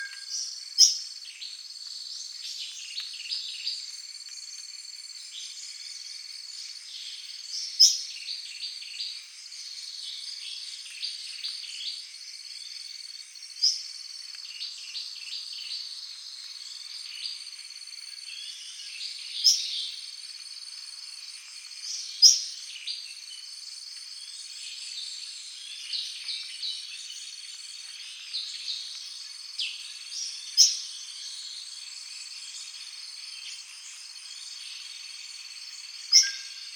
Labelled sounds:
Siberian Blue Robin (Larvivora cyane)
- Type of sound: call
- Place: Panti Bird Sanctuary, Johor, Malaysia
- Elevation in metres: 10
- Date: 2023-12-10 07:16